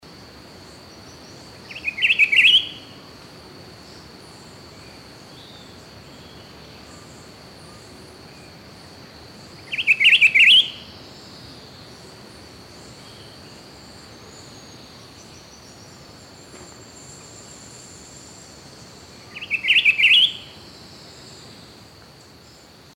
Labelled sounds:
Rufous-browed Peppershrike (Cyclarhis gujanensis)
- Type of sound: song
- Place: Jujuy: PN Calilegua, Argentina
- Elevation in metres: 1500
- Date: 2000-01-31 10:50
- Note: Tape ref. A 230-241